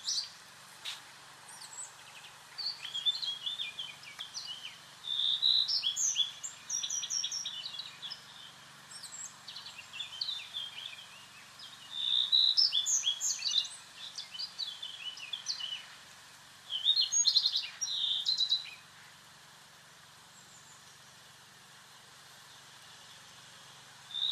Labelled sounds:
Common Redstart (Phoenicurus phoenicurus)
- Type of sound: song